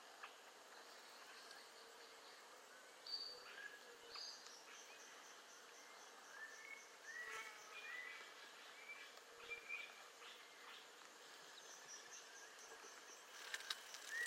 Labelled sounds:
Blue-throated Piping Guan (Pipile cumanensis)
- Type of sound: song